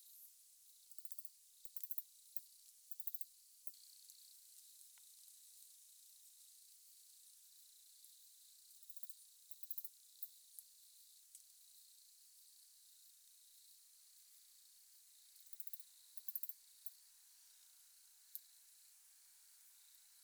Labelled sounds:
Alpine Saw Bush-cricket (Barbitistes obtusus)
- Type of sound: calling song
- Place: Arrondissement de Carpentras (near Beaumont-du-Ventoux), Vaucluse, Provence-Alpes-Côte d'Azur, France
- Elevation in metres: 1100
- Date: 2022-07-28 22:00